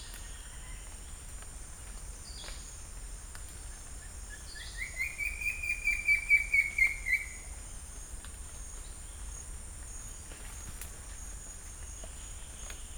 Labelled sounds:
Cocoa Woodcreeper (Xiphorhynchus susurrans)
- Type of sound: song